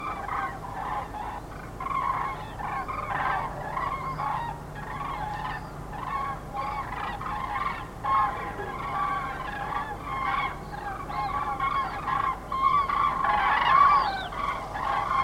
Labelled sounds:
Common Crane (Grus grus)
- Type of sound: nocturnal flight call
- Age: adult, juvenile
- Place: Mouroux, Seine-et-Marne, Île-de-France, France
- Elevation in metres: 140
- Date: 2020-11-06 23:00